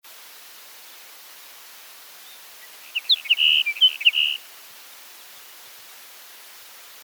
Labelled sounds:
Sagebrush Sparrow (Artemisiospiza nevadensis)
- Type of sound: song
- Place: Lincoln County, Nevada, United States
- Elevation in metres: 1400
- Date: 2019-06-07 05:00